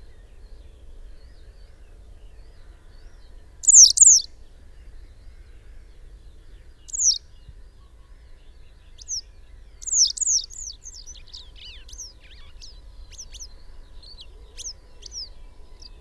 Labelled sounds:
Western Yellow Wagtail (Motacilla flava)